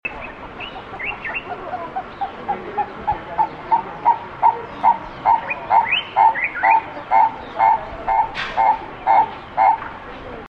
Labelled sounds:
Purple-crested Turaco (Gallirex porphyreolophus)
- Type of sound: call
- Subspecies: porphyreolophus
- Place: Kruger NP, South Africa
- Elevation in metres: 300
- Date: 2009-12-27 7:03